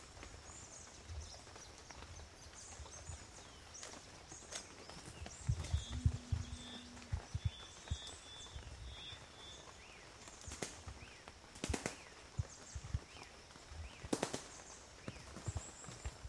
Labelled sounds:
Long-wattled Umbrellabird (Cephalopterus penduliger)